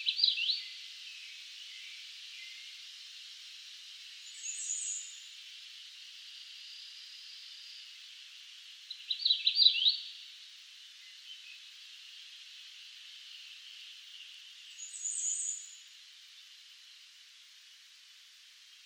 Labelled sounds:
Magnolia Warbler (Setophaga magnolia)
- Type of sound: song